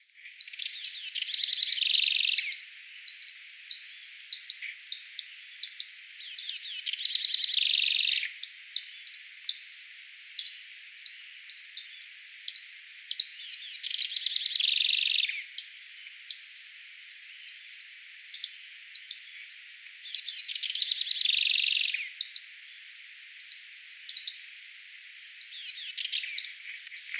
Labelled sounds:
White-throated Treerunner (Pygarrhichas albogularis)
- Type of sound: song
- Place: Reserva Nacional Altos de Lircay, VII Region., Chile
- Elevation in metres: 1700
- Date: 2016-11-25 16:00